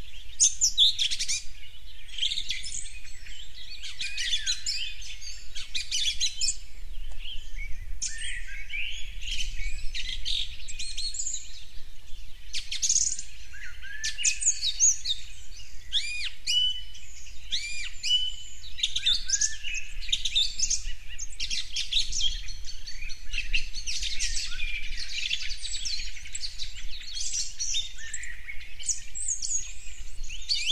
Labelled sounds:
Song Thrush (Turdus philomelos)
- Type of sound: song